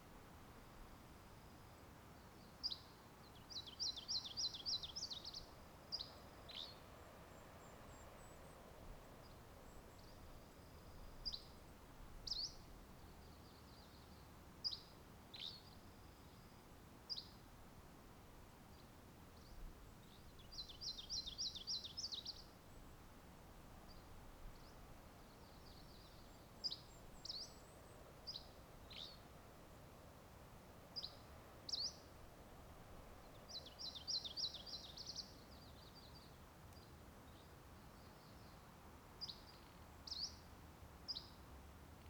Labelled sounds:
American Dusky Flycatcher (Empidonax oberholseri)
- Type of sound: song